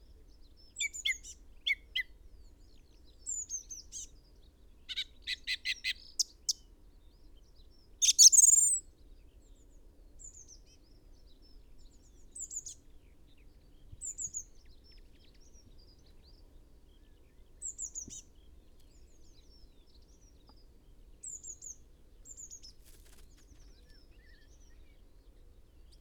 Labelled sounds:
Song Thrush (Turdus philomelos)
- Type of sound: song
- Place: Ryedale District (near Helperthorpe), North Yorkshire, England, United Kingdom
- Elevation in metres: 90
- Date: 2017-07-03 07:30